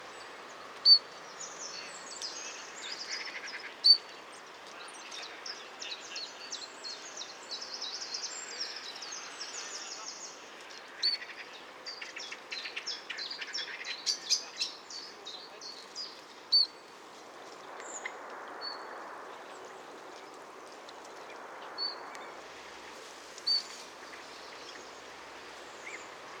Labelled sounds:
Common Chiffchaff (Phylloscopus collybita)
- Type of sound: call
- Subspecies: tristis
- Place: Herblay, Val-d'Oise, Île-de-France, France
- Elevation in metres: 20
- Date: 2020-11-28 08:00